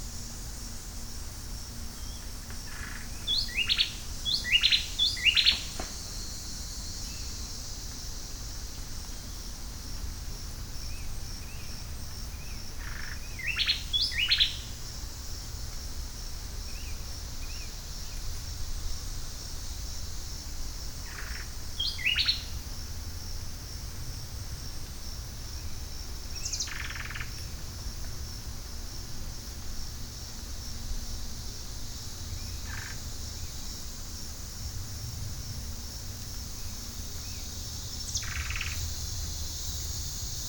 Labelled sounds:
Bay Wren (Cantorchilus nigricapillus)
- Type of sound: song